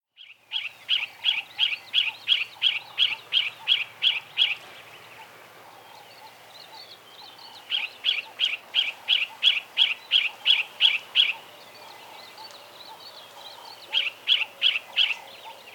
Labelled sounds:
Yellow-breasted Apalis (Apalis flavida)
- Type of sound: song
- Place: Lake Panic, Skukuza, Kruger Park, Mpumalanga, South Africa
- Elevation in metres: 300
- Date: 1994-12-02 06:00